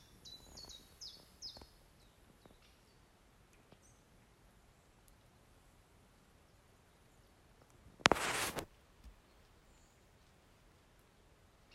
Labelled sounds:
Common Chiffchaff (Phylloscopus collybita)
- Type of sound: song
- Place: Baiersbronn, Sankenbachtal, Germany
- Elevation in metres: 700
- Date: 2020-07-26 07:15
- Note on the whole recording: mixed singer ? (Iberian Chiffchaff)